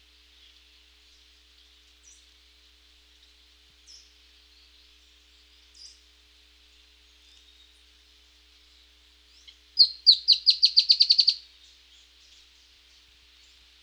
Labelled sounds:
Dusky-tailed Antbird (Drymophila malura)
- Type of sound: song